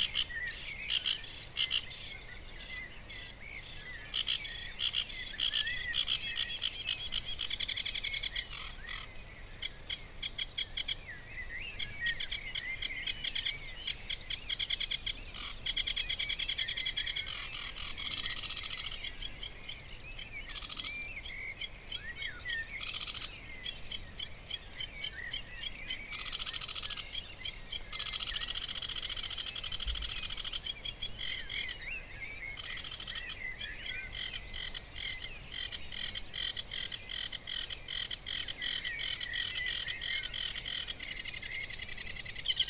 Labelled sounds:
Sedge Warbler (Acrocephalus schoenobaenus)
- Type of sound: song